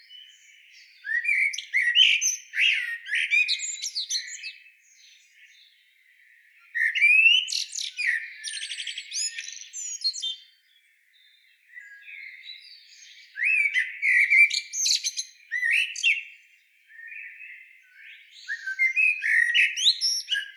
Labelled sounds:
Common Blackbird (Turdus merula)
- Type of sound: song